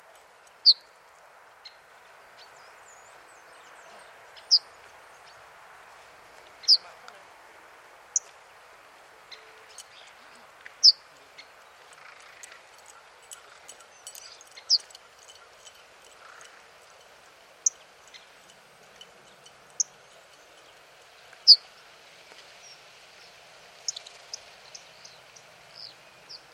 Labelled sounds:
Yellowhammer (Emberiza citrinella)
- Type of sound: call
- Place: Frankfurt am Main, Darmstadt, Hessen, Germany
- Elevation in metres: 190
- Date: 2018-11-15 10:00